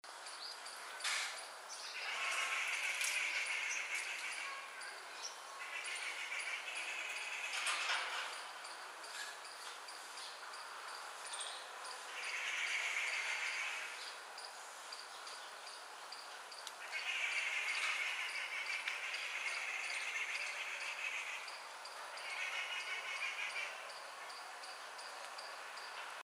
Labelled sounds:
Rufous Treepie (Dendrocitta vagabunda)
- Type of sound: call
- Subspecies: behni
- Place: Rajkot, Rajkot, Gujarat, India
- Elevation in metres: 140
- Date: 2018-12-01 08:30